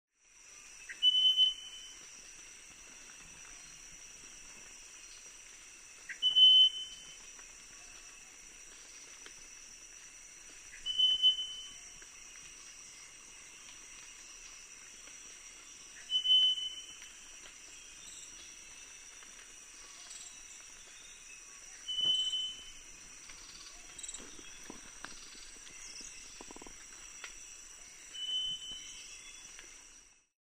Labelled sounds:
Blackcap Illadopsis (Illadopsis cleaveri)
- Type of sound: song
- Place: Ankasa NR, Ghana
- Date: 2022-03-27 08:00
- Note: ID based on faint intro note prior to whistle